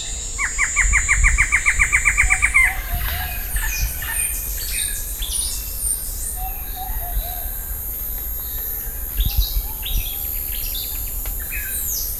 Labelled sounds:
Black-hooded Antshrike (Thamnophilus bridgesi)